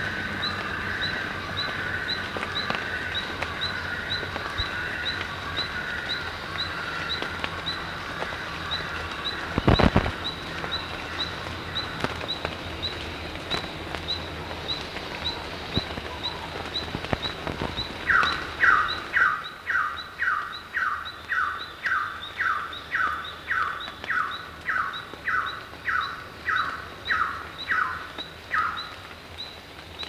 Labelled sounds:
Chestnut Wood Quail (Odontophorus hyperythrus)
- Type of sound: song